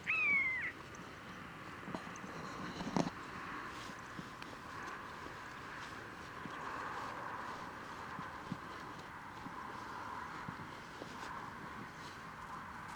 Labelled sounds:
Yellowhammer (Emberiza citrinella)